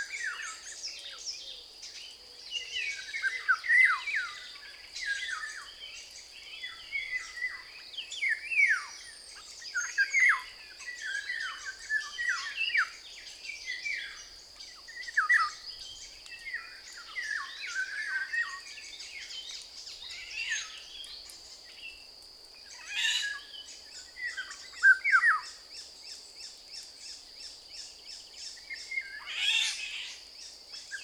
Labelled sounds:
Eurasian Golden Oriole (Oriolus oriolus)